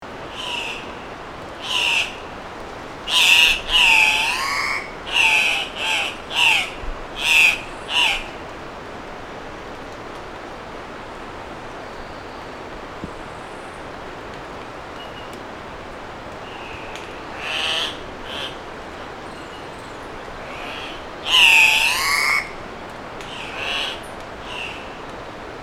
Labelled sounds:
Andean Cock-of-the-rock (Rupicola peruvianus)
- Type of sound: lekking
- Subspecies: sanguinolentus
- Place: Paz de las Aves, Pichincha, Ecuador
- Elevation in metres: 1900
- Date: 2008-01-02 06:10